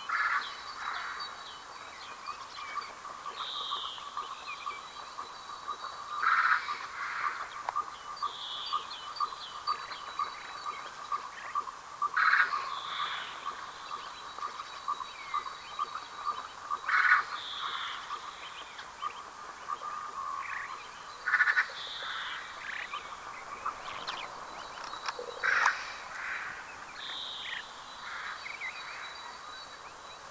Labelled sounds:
Common Merganser (Mergus merganser)
- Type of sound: song